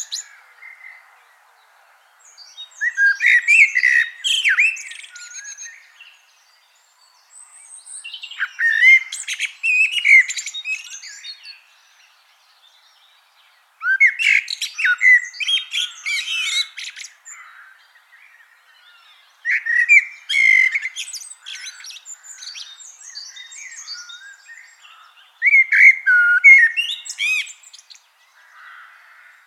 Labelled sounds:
Common Blackbird (Turdus merula)
- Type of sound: song